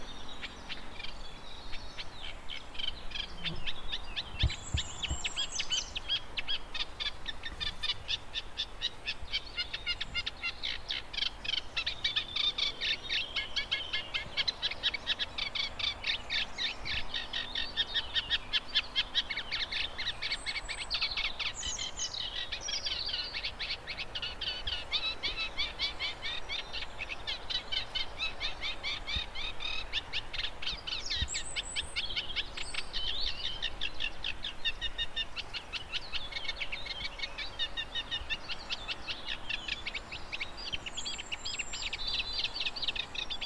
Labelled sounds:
Eurasian Reed Warbler (Acrocephalus scirpaceus)
- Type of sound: song
- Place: City of Canterbury (near Stodmarsh), Kent, England, United Kingdom
- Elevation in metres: 10
- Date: 2022-05-19 09:00